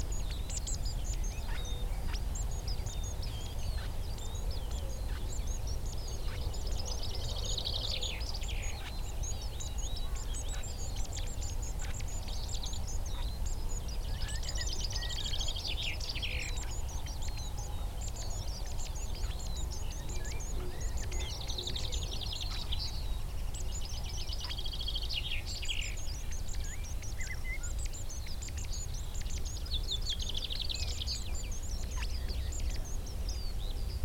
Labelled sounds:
Long-tailed Tit (Aegithalos caudatus)